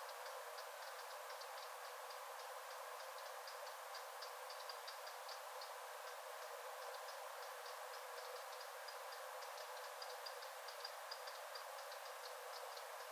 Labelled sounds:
Eurasian Blackcap (Sylvia atricapilla)
- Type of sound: alarm call